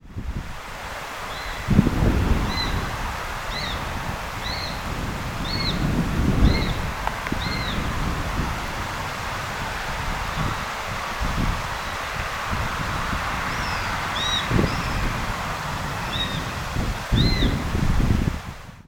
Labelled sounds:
Eurasian Sparrowhawk (Accipiter nisus)
- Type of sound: begging call
- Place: Glötesvålen Härjedalen, Jamtland County, Sweden
- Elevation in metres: 850
- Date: 2023-08-04 12:30